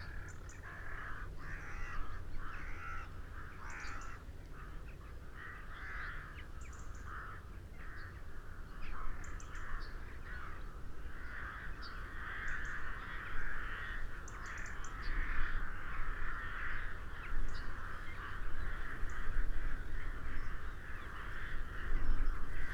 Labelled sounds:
Rook (Corvus frugilegus)